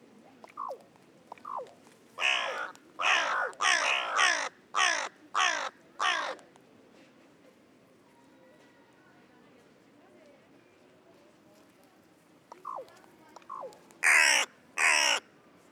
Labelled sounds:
Carrion Crow (Corvus corone)
- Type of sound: alarm call
- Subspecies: corone
- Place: Jardin des Plantes, Paris, Paris, Île-de-France, France
- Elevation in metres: 40
- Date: 2019-12-14 17:00
- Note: Nesting pair Alice and Bob in territorial display against trespassing neighbours Chad and Daphne. First Alice clucking, then Alice and Bob cawing together, Alice clucking again, and Bob cawing. Distance: <2m Equipment: Tascam DR-100mkIII + Sennheiser ME66/K6 + Rycote Super Softie Edits: none